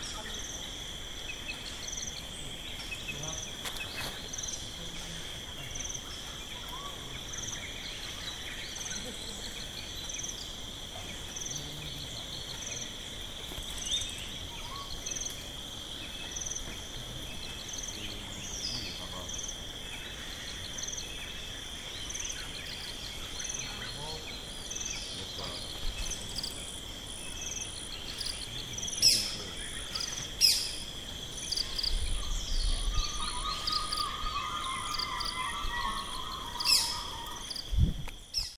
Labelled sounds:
Red-billed Dwarf Hornbill (Lophoceros camurus)
- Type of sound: song